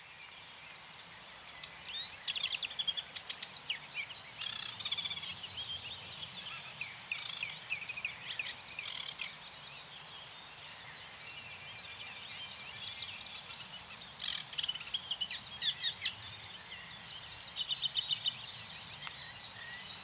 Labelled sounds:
Aquatic Warbler (Acrocephalus paludicola)
- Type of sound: song
- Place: Marais de la Versoix, Chavannes-de-Bogis, Vaud, Switzerland
- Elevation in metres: 460
- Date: 2014-04-22 09:30
- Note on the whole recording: Song by a migrant